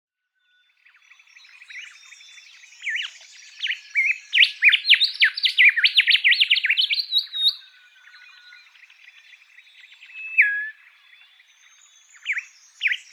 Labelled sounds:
Rufous Whistler (Pachycephala rufiventris)
- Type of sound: song
- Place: Nombinnie Nature Reserve, Euabalong, New South Wales, Australia
- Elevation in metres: 160
- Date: 2021-10-08 07:30